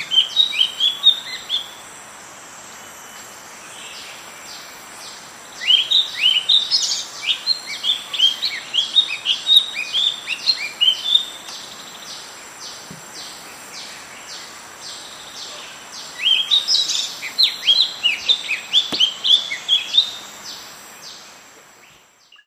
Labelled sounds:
Green-backed Flycatcher (Ficedula elisae)
- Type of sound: song